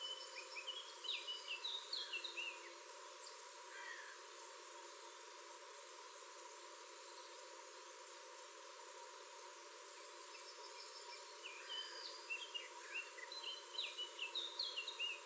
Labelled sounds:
Eurasian Blackcap (Sylvia atricapilla)
- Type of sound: song